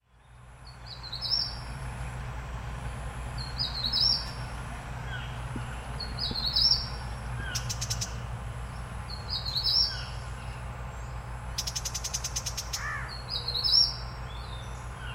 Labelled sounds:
Isthmian Wren (Cantorchilus elutus)
- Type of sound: call, song
- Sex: female
- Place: Ammo Dump Ponds, Colon Province, Panama
- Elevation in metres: 30
- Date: 2018-07-11 08:00
- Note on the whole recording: Singing from dense roadside grass. Seen well